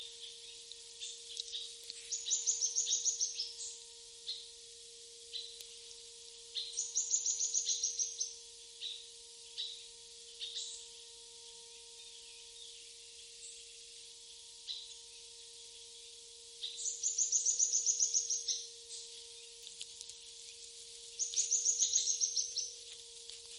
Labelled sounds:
Streaked Xenops (Xenops rutilans)
- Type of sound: song
- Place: Salseiro, Vidal Ramos, Santa Catarina, Brazil
- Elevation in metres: 450
- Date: 2011-06-06